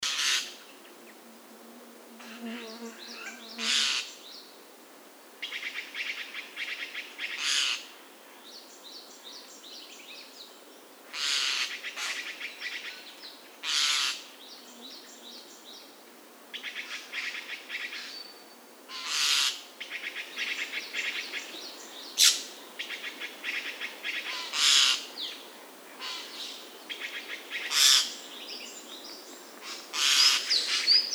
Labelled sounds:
Red-billed Starling (Spodiopsar sericeus)
- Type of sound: call
- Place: Dongzhai Nature Reserve (disused road through forest), Henan Province, China
- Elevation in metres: 280
- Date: 2014-06-16 09:37
- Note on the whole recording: Although these calls are very corvid-like, I saw the birds well making them. They were nesting nearby